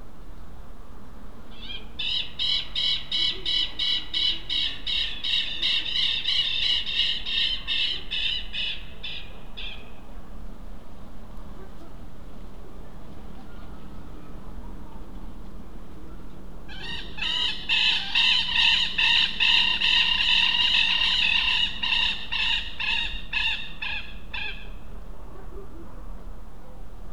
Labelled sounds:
Southern Lapwing (Vanellus chilensis)
- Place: Bioacoustic monitoring station. Urban Wetland: Angachilla. Valdivia, Los Rios., Chile
- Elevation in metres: 10
- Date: 2020-06-19 00:00